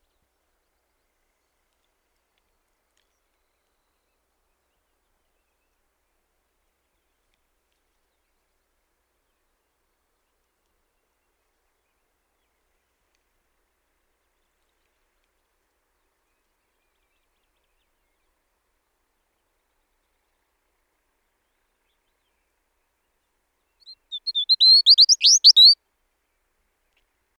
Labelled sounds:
Smith's Longspur (Calcarius pictus)